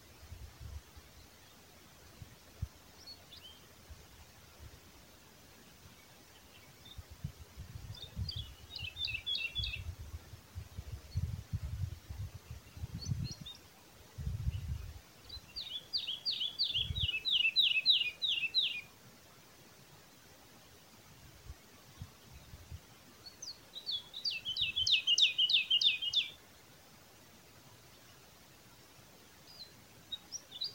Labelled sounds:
Woodlark (Lullula arborea)
- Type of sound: song